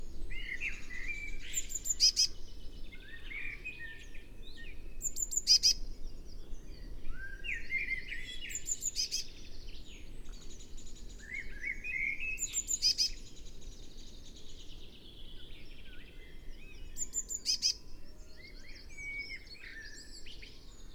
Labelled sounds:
Eurasian Blue Tit (Cyanistes caeruleus)
- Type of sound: call
- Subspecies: obscurus
- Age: adult
- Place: Ryedale District (near Helperthorpe), North Yorkshire, England, United Kingdom
- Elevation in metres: 80
- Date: 2022-04-24 05:20